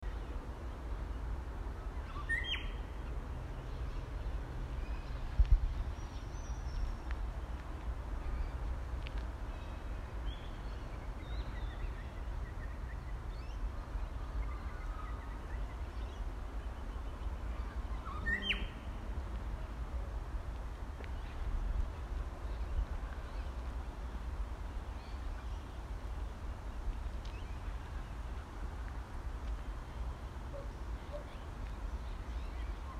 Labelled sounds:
Grey Shrikethrush (Colluricincla harmonica)
- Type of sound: song
- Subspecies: harmonica
- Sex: female
- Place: Lower Plenty, City of Banyule, Victoria, Australia
- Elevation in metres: 20
- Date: 2022-03-09 08:30